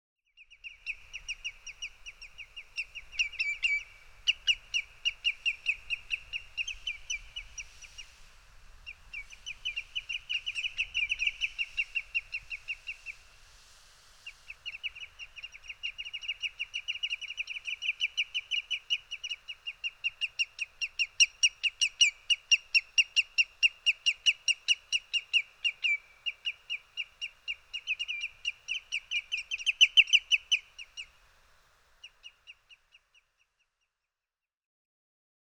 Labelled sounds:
Wood Sandpiper (Tringa glareola)
- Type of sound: call
- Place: Atnsjomyrene, Rondane National Park, County of Hedmark, Norway
- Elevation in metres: 750
- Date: 2012-06-25 23:30